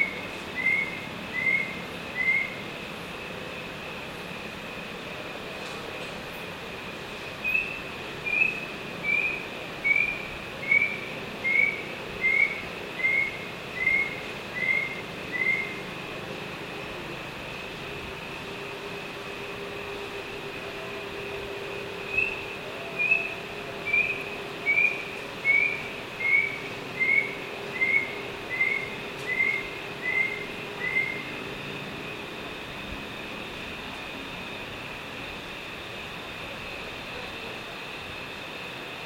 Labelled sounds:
Rusty-breasted Cuckoo (Cacomantis sepulcralis)
- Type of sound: song